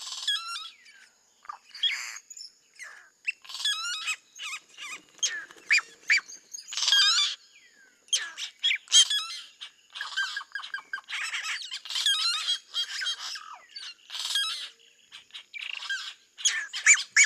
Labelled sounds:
Yellow-rumped Cacique (Cacicus cela)